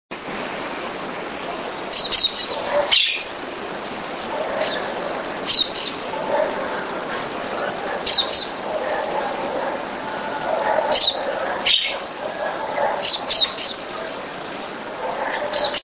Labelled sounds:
Plain Parakeet (Brotogeris tirica)
- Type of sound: call
- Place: Pinheiros, Sao Paulo city, Brazil
- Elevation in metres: 800
- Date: 2006-06-01 09:30